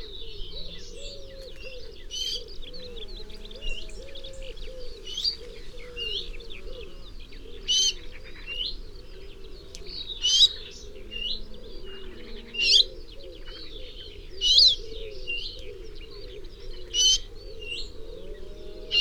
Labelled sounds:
Willow Warbler (Phylloscopus trochilus)
- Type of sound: call